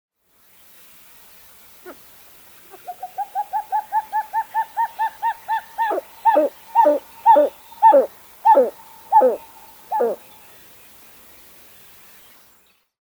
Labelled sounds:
Pied-billed Grebe (Podilymbus podiceps)
- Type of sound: song
- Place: Otay Lakes, San Diego Co., California, United States
- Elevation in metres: 140
- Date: 2021-03-14 07:48